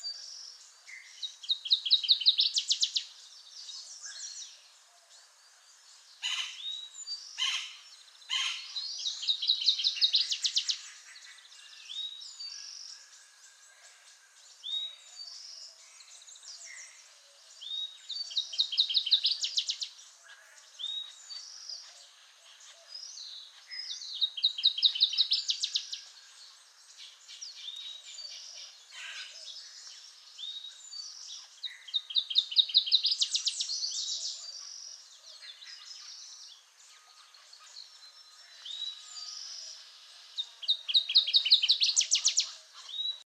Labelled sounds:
Northern Waterthrush (Parkesia noveboracensis)